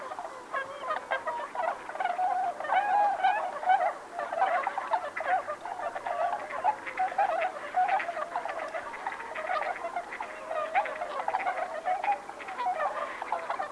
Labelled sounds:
Tundra Swan (Cygnus columbianus)
- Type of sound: call
- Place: De Cocksdorp, Texel, North Holland, Netherlands
- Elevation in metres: 0
- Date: 2013-02-08 17:00